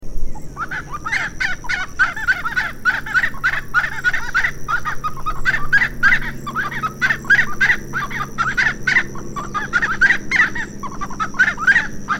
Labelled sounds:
Grey-cowled Wood Rail (Aramides cajaneus)
- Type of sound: duet, song
- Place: Minatitlan, refineria de SAnta Alejandrina, Veracruz, Mexico
- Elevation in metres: 10
- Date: 2012-09-28